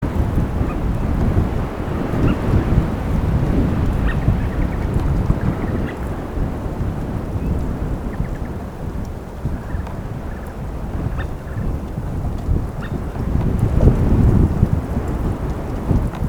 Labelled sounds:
Red Knot (Calidris canutus)
- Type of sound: flight call
- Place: Sibirtsevo, Chernigovskiy rayon, Primorskiy kray, Russian Federation
- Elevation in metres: 70
- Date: 2015-05-04 05:00